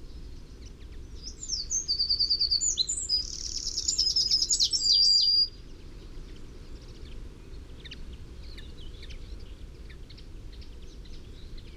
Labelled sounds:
Yellowhammer (Emberiza citrinella)
- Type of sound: song